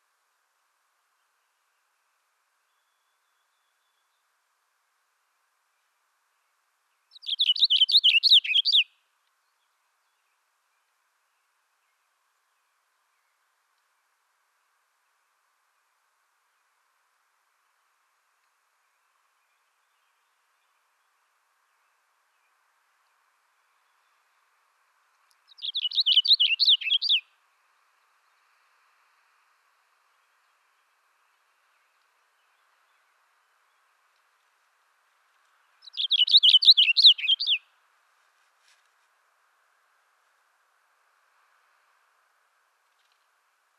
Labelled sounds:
Cassin's Finch (Haemorhous cassinii)
- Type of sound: song